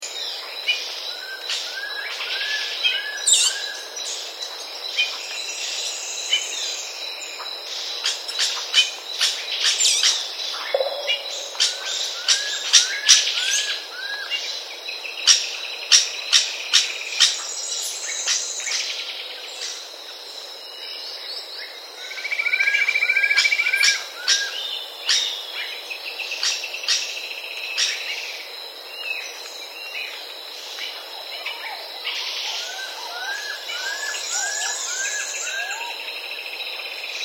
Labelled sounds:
Fasciated Antshrike (Cymbilaimus lineatus)
- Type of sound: Song
- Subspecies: intermedius
- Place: Serranía Pilón, Pilón Lajas Biosphere Reserve, Beni, Bolivia
- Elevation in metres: 350
- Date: 1997-04-09 8:01
- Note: Certainty: 99%. At 750 m